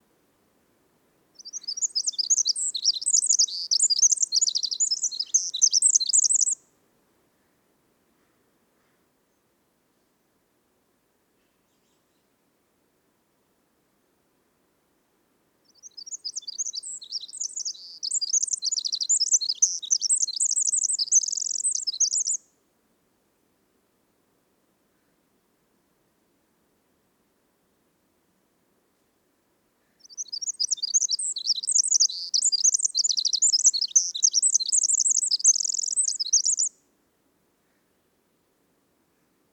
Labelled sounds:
Pacific Wren (Troglodytes pacificus)
- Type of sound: song
- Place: Pacific Rim National Park Reserve (near Ucluelet), Alberni-Clayoquot, British Columbia, Canada
- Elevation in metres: 40
- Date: 2003-07-11 06:00